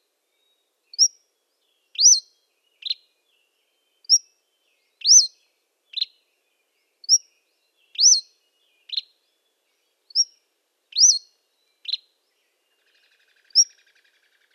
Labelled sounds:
Cordilleran Flycatcher (Empidonax occidentalis)
- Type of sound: dawn song